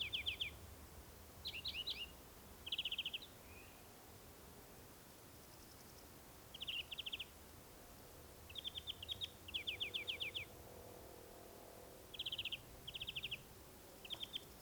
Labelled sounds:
European Greenfinch (Chloris chloris)
- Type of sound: song